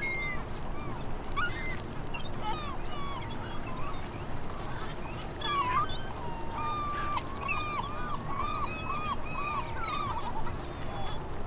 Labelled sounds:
Glaucous-winged Gull (Larus glaucescens)
- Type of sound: call